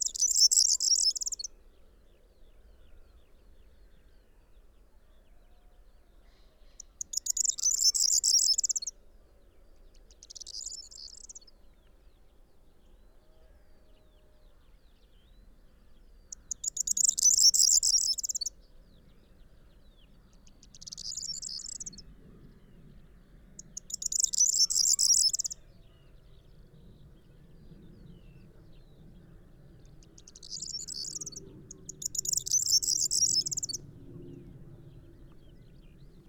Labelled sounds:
Corn Bunting (Emberiza calandra)
- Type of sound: song